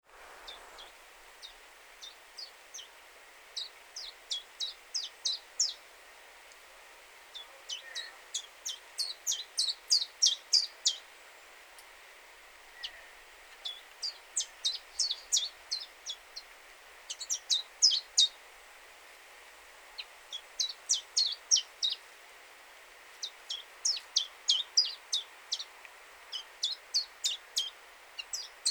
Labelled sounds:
Common Chiffchaff (Phylloscopus collybita)
- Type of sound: subsong
- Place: Gmina Grudusk (near Stryjewo Małe), Ciechanów County, mazowieckie, Poland
- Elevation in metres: 140
- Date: 2016-10-01 14:30